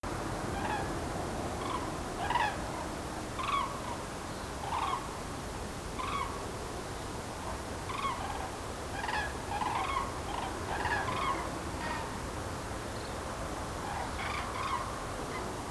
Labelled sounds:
Common Crane (Grus grus)
- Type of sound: flight call, nocturnal flight call
- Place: Leno, Provincia di Brescia, Lombardia, Italy
- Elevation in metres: 70
- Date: 2021-11-09 22:00